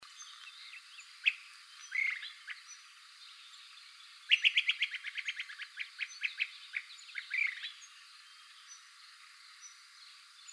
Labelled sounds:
Brown-crested Flycatcher (Myiarchus tyrannulus)
- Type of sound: call
- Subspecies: magister
- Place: Portal, Arizona, United States
- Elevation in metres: 1400
- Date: 2012-07-01 04:52
- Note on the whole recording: calls given in mesquites after dawn song before return to riparian